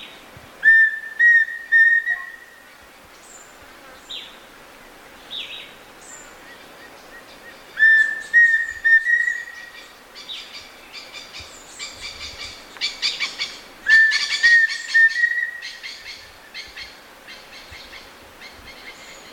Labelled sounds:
Pheasant Cuckoo (Dromococcyx phasianellus)
- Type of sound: song